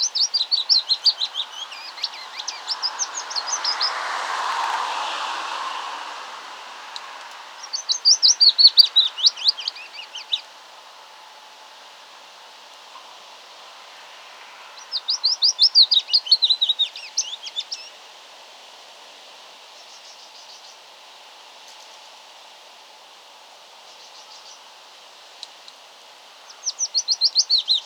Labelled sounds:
Willow Warbler (Phylloscopus trochilus)
- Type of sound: song